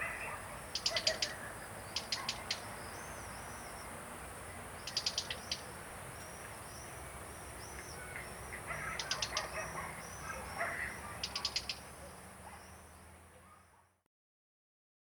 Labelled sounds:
Black Redstart (Phoenicurus ochruros)
- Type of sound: alarm call